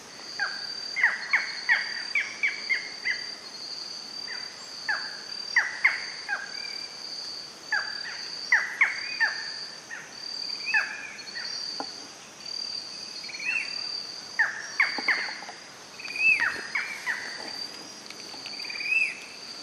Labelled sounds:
Barred Forest Falcon (Micrastur ruficollis)
- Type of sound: duet, song
- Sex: female, male
- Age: adult
- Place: Ponte dos incapazes, Porto Velho, Rondônia, Brazil
- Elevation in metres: 90
- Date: 2023-08-05 6:51
- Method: in the hand